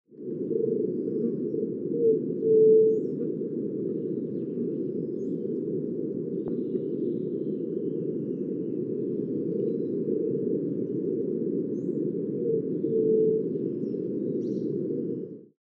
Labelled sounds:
White-tipped Dove (Leptotila verreauxi)
- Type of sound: song
- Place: Taco Pozo, Chaco, Argentina
- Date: 2013-10-22 08:00